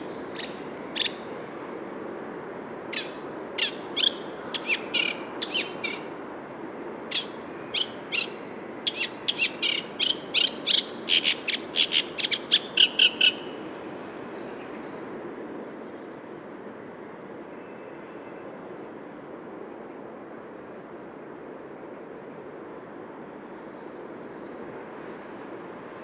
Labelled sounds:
Eurasian Reed Warbler (Acrocephalus scirpaceus)
- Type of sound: song